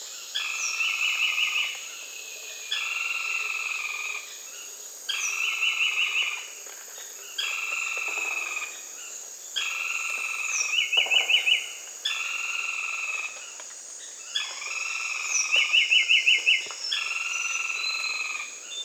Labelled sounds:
Olive-backed Foliage-gleaner (Automolus infuscatus)
- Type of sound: song
- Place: Sucumbíos Province, Ecuador
- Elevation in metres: 240
- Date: 2022-01-19 09:00